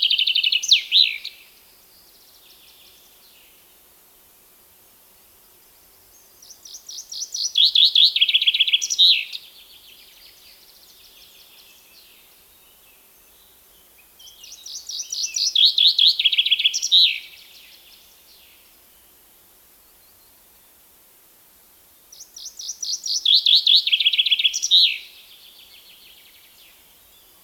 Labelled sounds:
Common Chaffinch (Fringilla coelebs)
- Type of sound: song